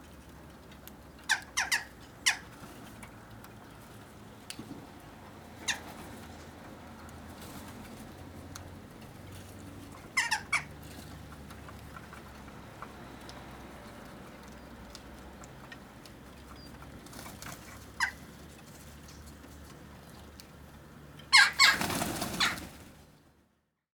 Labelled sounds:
Western Jackdaw (Coloeus monedula)
- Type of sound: call